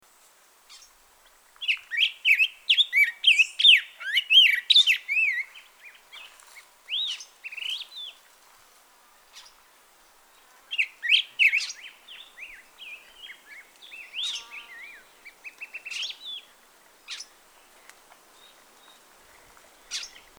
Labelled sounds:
Black-headed Grosbeak (Pheucticus melanocephalus)
- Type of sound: song
- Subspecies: melanocephalus
- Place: Oaxaca, Teotitlan de Valle, Mexico
- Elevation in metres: 1800
- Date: 2015-03-29 11:47
- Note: Same bird as XC274869